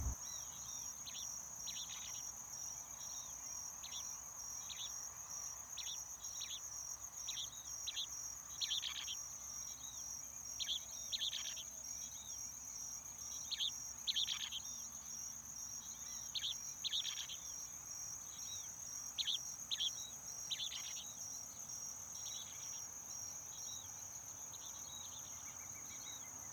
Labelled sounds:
Lesser Elaenia (Elaenia chiriquensis)
- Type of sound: dawn song
- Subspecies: albivertex
- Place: Savane du Carrefour du Galion, Montsinery-Tonnegrande, French Guiana
- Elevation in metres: 10
- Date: 2021-10-21 06:00